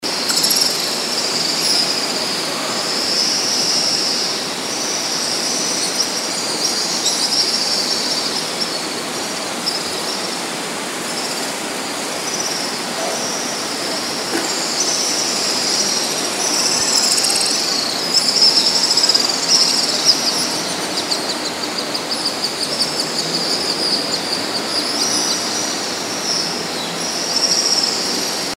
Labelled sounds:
House Swift (Apus nipalensis)
- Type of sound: call
- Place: Kota Kinabalu, Sabah, Borneo, Malaysia
- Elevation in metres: 0
- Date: 2009-08-03
- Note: Birds flying in and out of the car park next to the hotel